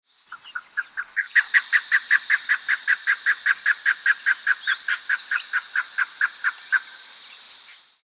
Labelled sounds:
Coppery-tailed Coucal (Centropus cupreicaudus)
- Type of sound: call
- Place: Chikuni, Bangweulu, Zambia
- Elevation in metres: 1200
- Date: 2020-07-22